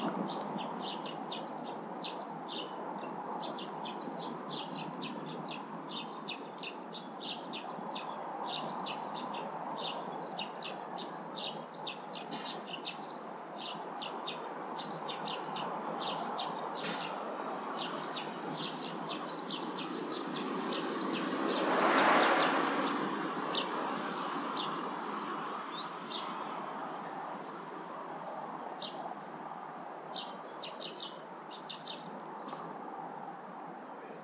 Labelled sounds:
Eurasian Tree Sparrow (Passer montanus)
- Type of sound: song
- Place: Bobingen / Schwettinger -in Bayern, Germany
- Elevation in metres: 516
- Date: 2022-02-22
- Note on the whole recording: "little flock in a hedge" -- recordet in residential area .. in a little lane lined by nice vegetable gardens. ....a short birdering-stroll -{ i moved with my rollator } .. weather was good cold... and i was dressed too light. Date/time: > Friday 22.02.2022--daytime? ...stroll lasts only 50 minutes place: (( KUSAwegEASTgärtenGREENhoisl-driis07 )) here: . "group song" - ..same Passer montanus as XC705281 with 'group song', too. ... all birds of this stroll 22.02.22..see here . .. plus another walk e.g. in the year 2018 here ... hear all birds now